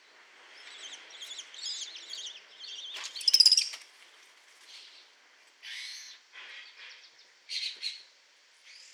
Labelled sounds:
Lesser Kestrel (Falco naumanni)
- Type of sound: call
- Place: Saint-Pons-de-Mauchiens, Hérault, Occitanie, France
- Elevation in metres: 90
- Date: 2017-07-02 09:00